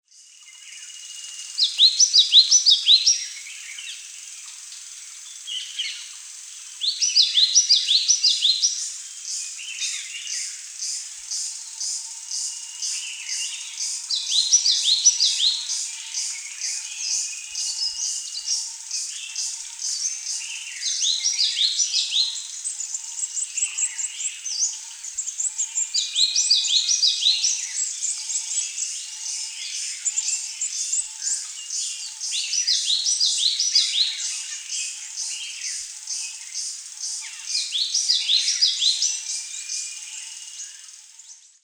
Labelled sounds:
Cinereous Tit (Parus cinereus)
- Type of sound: song
- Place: Kaziranga National Park, Assam, India
- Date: 2007-04-01